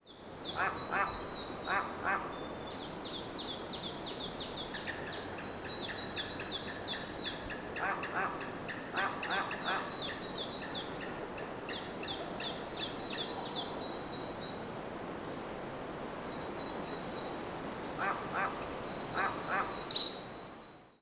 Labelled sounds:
Northern Raven (Corvus corax)
- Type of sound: call
- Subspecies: tingitanus
- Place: Ain Soltane, Ghardimaou, Jendouba, Tunisia
- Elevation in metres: 900
- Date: 2016-02-23 17:55